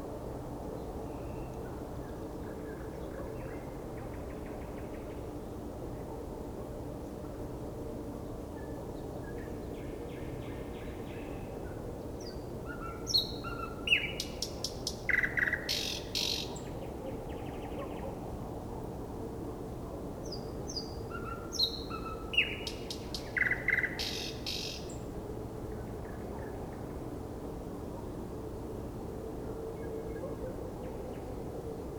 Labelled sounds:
Thrush Nightingale (Luscinia luscinia)
- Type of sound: song